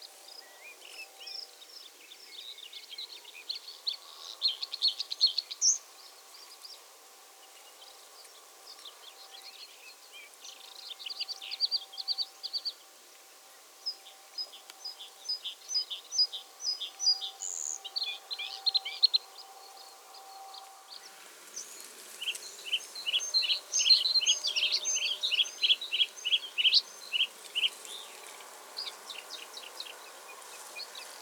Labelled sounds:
Bluethroat (Luscinia svecica)
- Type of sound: song